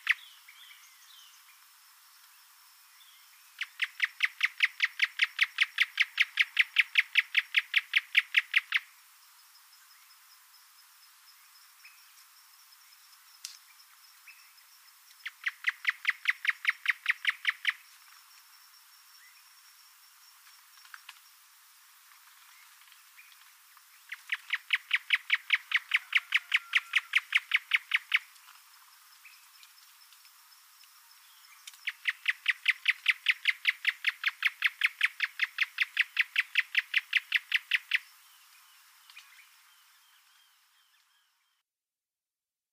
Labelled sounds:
Serra Antwren (Formicivora serrana)
- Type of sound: song